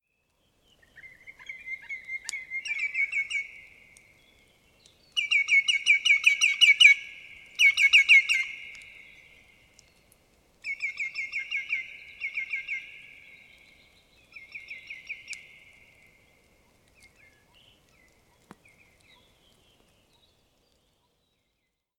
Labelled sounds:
Common Greenshank (Tringa nebularia)
- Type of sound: flight call, song
- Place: Malå Municipality, Västerbottens län, Sweden
- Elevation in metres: 380
- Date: 2020-05-26 07:00